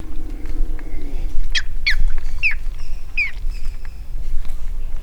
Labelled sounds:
Striated Heron (Butorides striata)
- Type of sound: call
- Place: Antsiranana Urban, Antsiranana Province, Madagascar
- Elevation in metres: 0
- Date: 2021-02-26 10:00